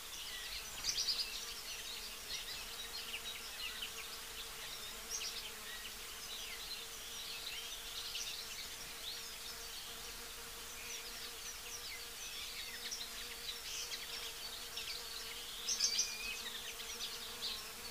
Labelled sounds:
Common Linnet (Linaria cannabina)